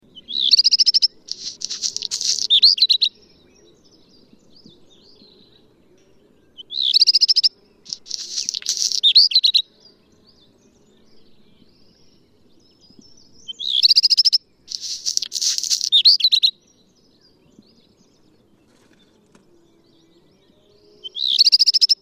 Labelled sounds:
Black Redstart (Phoenicurus ochruros)
- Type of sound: song
- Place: Rasos de Peguera, Bergueda, Catalunya, Spain
- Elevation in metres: 1900
- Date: 2015-05-25 10:18